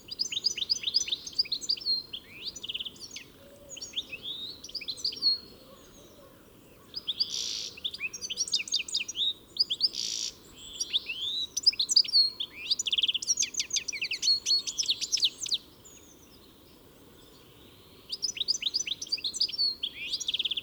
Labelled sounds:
European Goldfinch (Carduelis carduelis)
- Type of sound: song